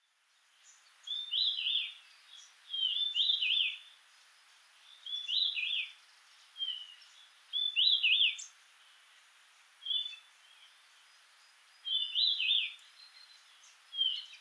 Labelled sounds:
Rusty-capped Fulvetta (Schoeniparus dubius)
- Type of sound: song
- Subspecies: genestieri
- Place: Phou Sam Soum, Xiangkhouang, Laos
- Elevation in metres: 2400
- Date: 2021-01-19 13:45